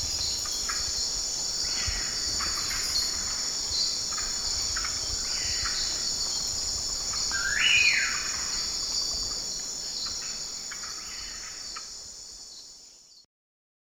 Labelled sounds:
Pauraque (Nyctidromus albicollis)
- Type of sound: song